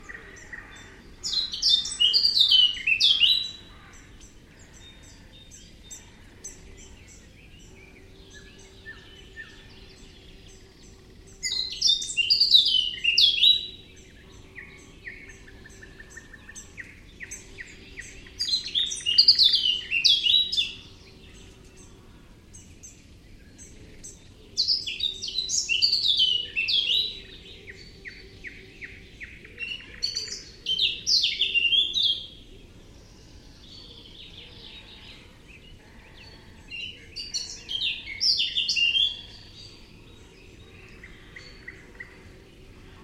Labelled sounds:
Eurasian Blackcap (Sylvia atricapilla)
- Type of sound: song
- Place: Veckholms skjutfält, Uppland, Sweden
- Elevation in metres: 40
- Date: 2018-05-19 04:44
- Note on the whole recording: SNR 51dB(A)